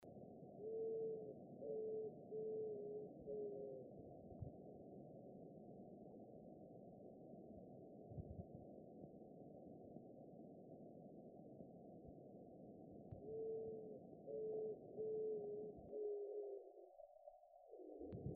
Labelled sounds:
Eared Dove (Zenaida auriculata)
- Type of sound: song
- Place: Parque Nacional da Serra da Canastra, São Roque de Minas, Minas Gerais, Brazil
- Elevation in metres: 1300
- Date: 2018-08-08 08:30